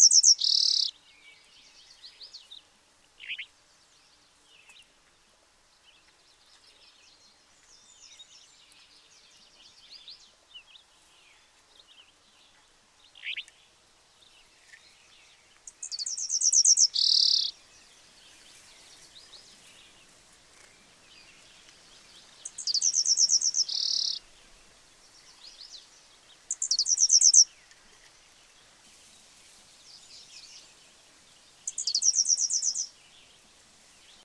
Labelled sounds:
Golden-winged Warbler (Vermivora chrysoptera)
- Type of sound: song